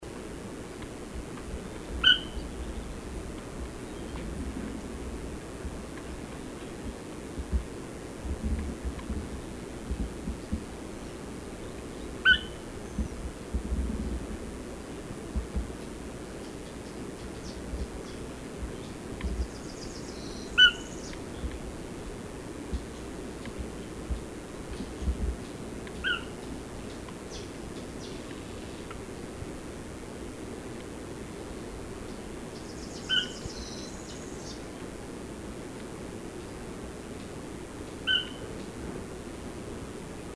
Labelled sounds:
Narino Tapaculo (Scytalopus vicinior)
- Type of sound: call
- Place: Pichincha: turnoff to Mindo, Ecuador
- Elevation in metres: 1700
- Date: 1990-08-04 06:45